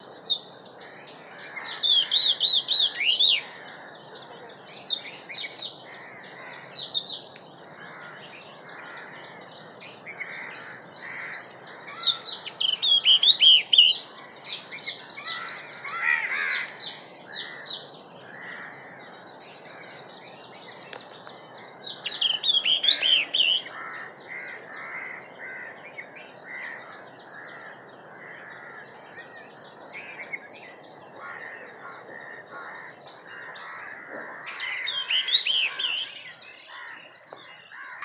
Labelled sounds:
Yellow-eyed Babbler (Chrysomma sinense)
- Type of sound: song
- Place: Bhandup Pumping Stn., Mumbai Suburban, Maharashtra, India
- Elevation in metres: 0
- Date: 2020-09-26 08:30